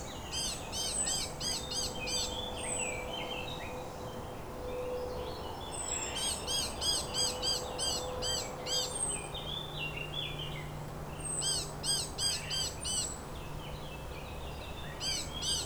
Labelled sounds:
Eurasian Blackcap (Sylvia atricapilla)